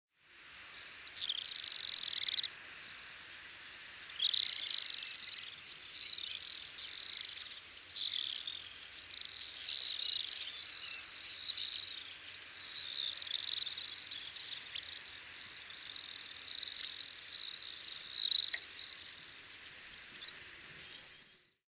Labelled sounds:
Pacific Swift (Apus pacificus)
- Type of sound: call
- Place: Kiritappu area, Hokkaido, Japan
- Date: 2015-06-03 10:00